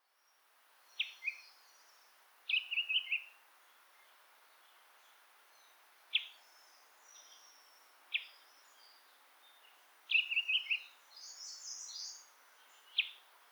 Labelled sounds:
Striated Bulbul (Alcurus striatus)
- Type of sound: call, song
- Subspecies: paulus
- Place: Phou Sam Soum, Xiangkhouang, Laos
- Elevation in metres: 2400
- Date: 2022-04-09 09:30
- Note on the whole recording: Song rather than call?